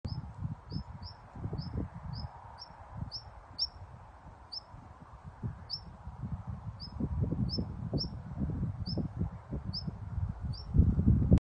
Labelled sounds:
Black Redstart (Phoenicurus ochruros)
- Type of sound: call
- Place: Strängnäs Municipality, Södermanlands län, Sweden
- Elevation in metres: 20
- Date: 2019-09-18 00:30